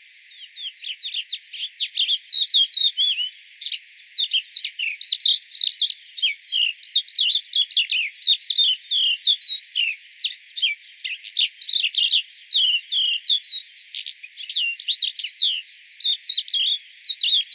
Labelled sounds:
Crested Lark (Galerida cristata)
- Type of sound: song